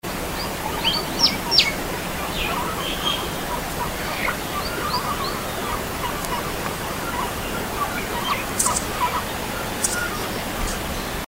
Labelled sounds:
Pallas's Fish Eagle (Haliaeetus leucoryphus)
- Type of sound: call
- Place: Dhikala Forest Rest House, Jim Corbett National Park, Uttaranchal, India
- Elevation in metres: 600
- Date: 2011-03-03
- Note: Distant recording from the lodge overlooking the mud flats